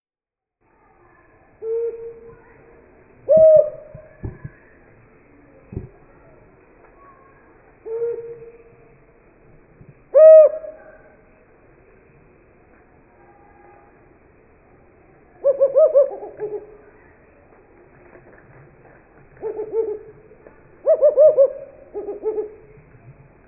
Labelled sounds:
Mottled Wood Owl (Strix ocellata)
- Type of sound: call
- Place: Meppayur, Kozhikode, Kerala, India
- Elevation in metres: 30
- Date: 2019-03-16 19:30